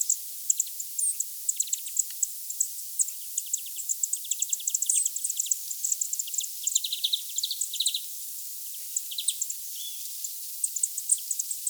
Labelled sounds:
Cirl Bunting (Emberiza cirlus)
- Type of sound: alarm call, call, flight call, flock calling and taking off
- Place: Malzéville, Meurthe-et-Moselle, Grand Est, France
- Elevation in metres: 380
- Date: 2017-01-15 09:00